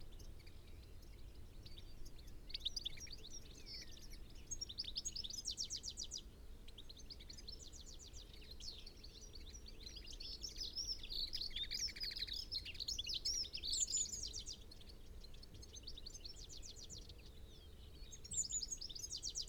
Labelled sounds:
European Goldfinch (Carduelis carduelis)
- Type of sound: flight call, song
- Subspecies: carduelis
- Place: Ryedale District (near Helperthorpe), North Yorkshire, England, United Kingdom
- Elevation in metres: 80
- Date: 2021-05-25 05:31